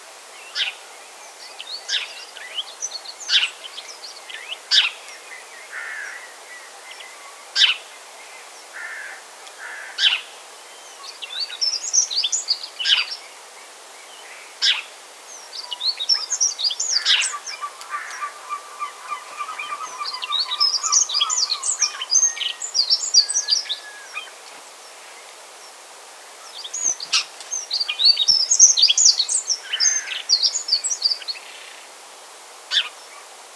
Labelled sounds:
Dunnock (Prunella modularis)
- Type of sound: song